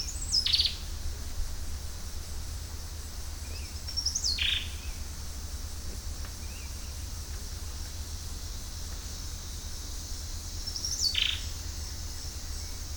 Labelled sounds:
Bay Wren (Cantorchilus nigricapillus)
- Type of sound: song